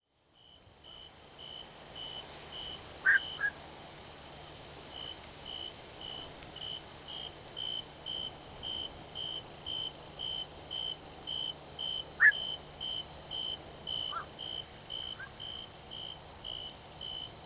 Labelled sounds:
Black-crowned Night Heron (Nycticorax nycticorax)
- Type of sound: call, flight call, nocturnal flight call
- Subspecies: nycticorax
- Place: Jiuduansha Wetland National Nature Reserve, Shanghai, China
- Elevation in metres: 0
- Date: 2023-09-06 21:25